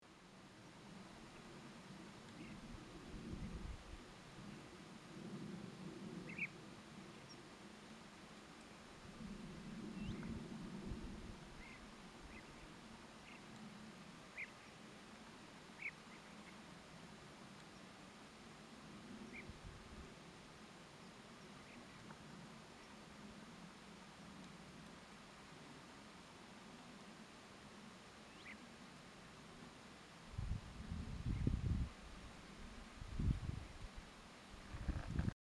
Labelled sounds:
European Bee-eater (Merops apiaster)
- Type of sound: flight call
- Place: Toky, Pidvolochys'kyi district, Ternopil's'ka oblast, Ukraine
- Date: 2017-09-04 13:13